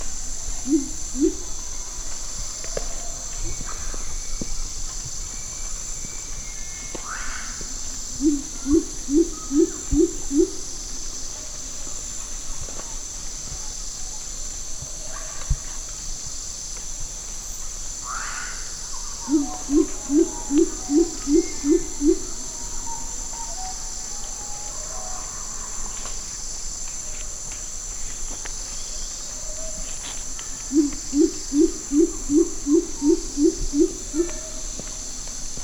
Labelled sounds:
Biak Coucal (Centropus chalybeus)
- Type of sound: song
- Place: Biak, Papua Barat (West Papua), Indonesia
- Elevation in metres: 120
- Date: 2017-10-09 09:00